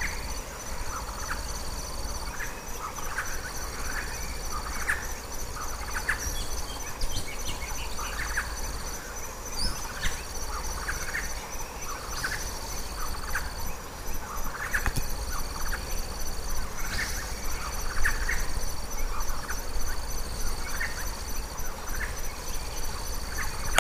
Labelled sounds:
Collared Babbler (Gampsorhynchus torquatus)
- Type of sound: call